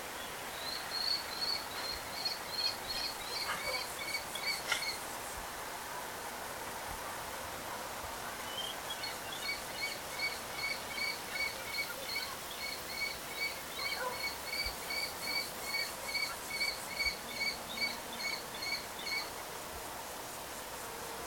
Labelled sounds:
Common Kestrel (Falco tinnunculus)
- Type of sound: begging call
- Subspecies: tinnunculus
- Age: nestling
- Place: Gmina Leszno, Grądy village, Powiat warszawski zachodni, Mazowieckie, Poland
- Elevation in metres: 90
- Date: 2023-07-12 10:00
- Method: in the hand
- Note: 4 several day old pull. in the nest